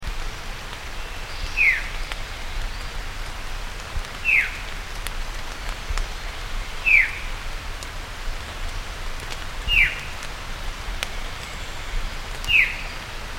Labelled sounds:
Veery (Catharus fuscescens)
- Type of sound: call
- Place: Wissahickon Creek, Philadelphia, PA, United States
- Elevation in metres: 50
- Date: 2007-06-12